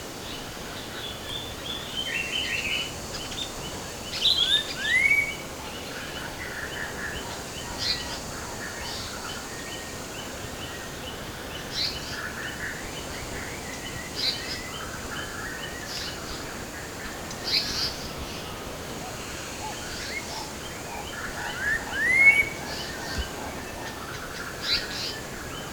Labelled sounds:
Tanzanian Illadopsis (Illadopsis distans)